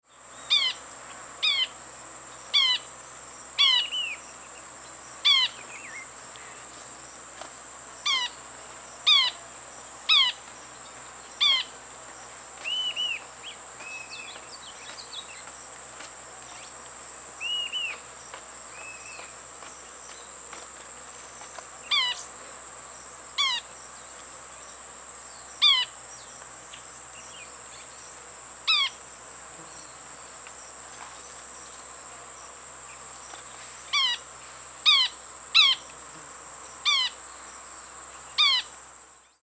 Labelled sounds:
Dusky-chested Flycatcher (Myiozetetes luteiventris)
- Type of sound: call
- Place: Roura, Cacao, bourg, French Guiana
- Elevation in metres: 50
- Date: 2010-07-08